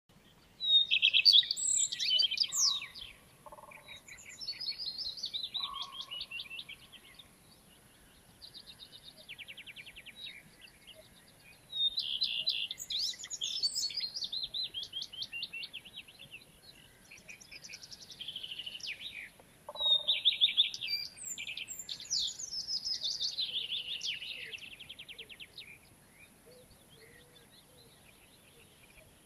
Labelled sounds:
Common Redstart (Phoenicurus phoenicurus)
- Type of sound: song
- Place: Oder-Spree (near Spreenhagen), Brandenburg, Germany
- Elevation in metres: 40
- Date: 2019-05-05 05:18